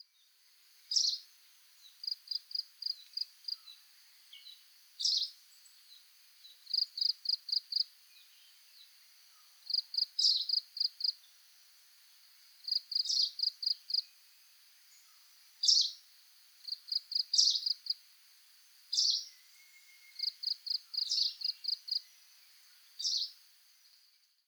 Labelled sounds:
Two-barred Warbler (Phylloscopus plumbeitarsus)
- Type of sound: call
- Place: Phou Phanang (SW slope), Vientiane Prefecture, Laos
- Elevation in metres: 300
- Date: 2021-10-31 06:45